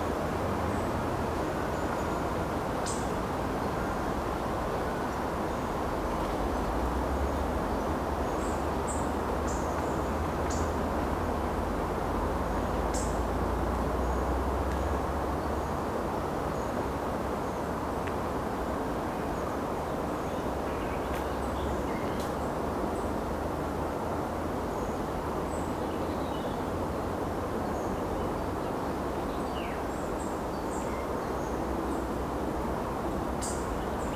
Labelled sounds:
Hawfinch (Coccothraustes coccothraustes)